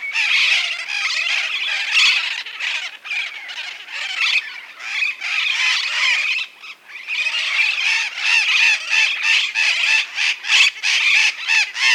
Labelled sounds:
Slender-billed Parakeet (Enicognathus leptorhynchus)